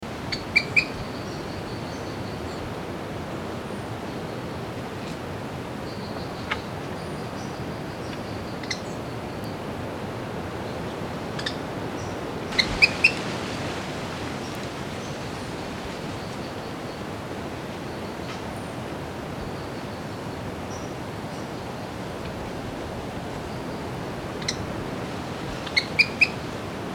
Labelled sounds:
Buff-breasted Tody-Tyrant (Hemitriccus mirandae)
- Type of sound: song
- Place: Serra de Baturité, Ceará, Brazil
- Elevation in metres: 690
- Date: 2007-01-18 06:45